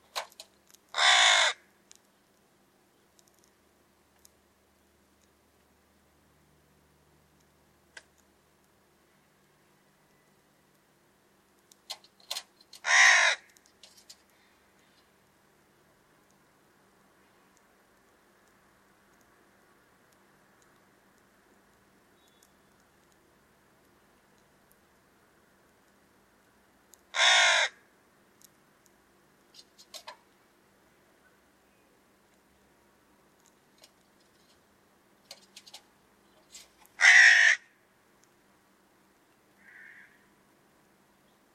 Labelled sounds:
Hooded Crow (Corvus cornix)
- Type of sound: call
- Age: juvenile
- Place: Berlin-Kreuzberg, Germany
- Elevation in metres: 40
- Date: 2022-07-20 10:50
- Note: A juvenile Hooded crow (Corvus cornix) calls. Urban enviroment with maple, poplar, basswood and plane trees, and also some bushes and lawns. Feeding place covered with gravel. 27°C, no wind, clear sky. WS853. Gain: 0dB; NR: -6 dB; LPF: No; HPF: No. Bird ID verified by automatic wildlife camera